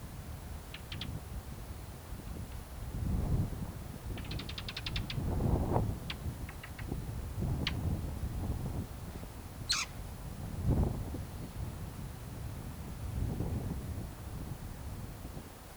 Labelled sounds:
Ring Ouzel (Turdus torquatus)
- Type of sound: call, nocturnal call
- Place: Schlappinerjoch, Gargellen, Bez. Bludenz, Vorarlberg, Austria
- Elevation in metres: 2200
- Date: 2021-09-22 06:30
- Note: "DawnMig", mountain pass, 2200m, various calls